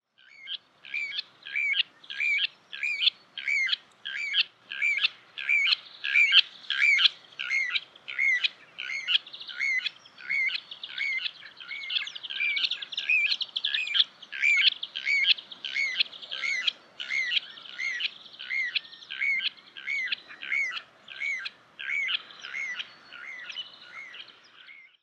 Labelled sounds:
Little Ringed Plover (Charadrius dubius)
- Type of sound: song
- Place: Lillskärsudden, Västerbottens län, Sweden
- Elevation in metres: 0
- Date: 2023-05-16 07:30
- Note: SNR 35dB (ISO/ITU)